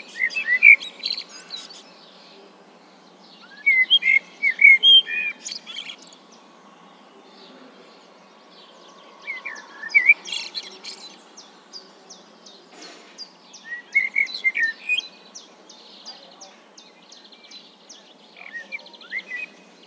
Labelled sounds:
Common Blackbird (Turdus merula)
- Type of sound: song